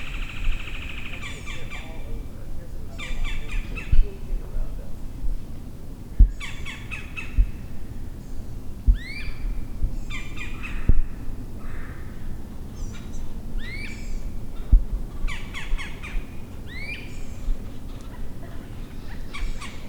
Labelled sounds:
Red-bellied Woodpecker (Melanerpes carolinus)